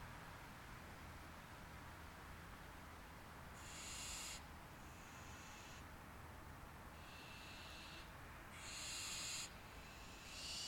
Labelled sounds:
Western Barn Owl (Tyto alba)
- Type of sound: begging call